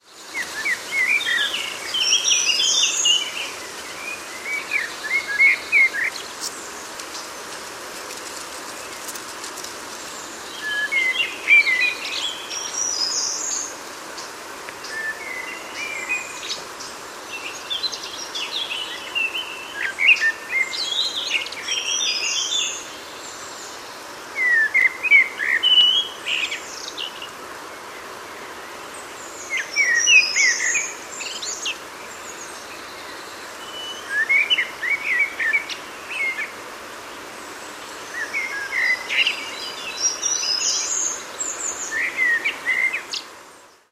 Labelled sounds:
Common Blackbird (Turdus merula)
- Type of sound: song
- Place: Charnecles, France
- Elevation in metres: 350
- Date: 2000-04-21